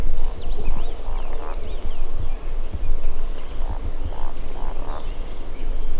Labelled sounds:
Eurasian Woodcock (Scolopax rusticola)
- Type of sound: flight call, song
- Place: Horní Bezděkov, Kladno, Středočeský kraj, Czech Republic
- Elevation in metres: 420
- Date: 2018-04-11 20:00
- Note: Amplified